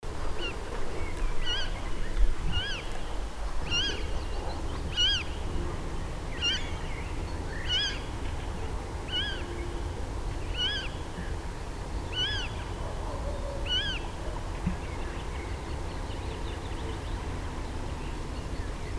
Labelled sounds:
Western Marsh Harrier (Circus aeruginosus)
- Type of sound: begging call, flight call
- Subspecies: aeruginosus
- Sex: female, male
- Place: Wieliszew (near Góra), Legionowo County, Masovian Voivodeship, Poland
- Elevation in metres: 70
- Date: 2013-04-19 19:20
- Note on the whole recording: Usual situation on the beginning of pair formation - female in the reds begging for food on the see of flying over the male